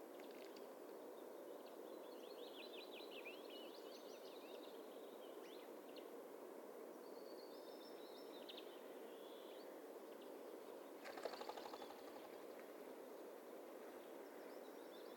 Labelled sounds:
Willow Warbler (Phylloscopus trochilus)
- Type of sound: song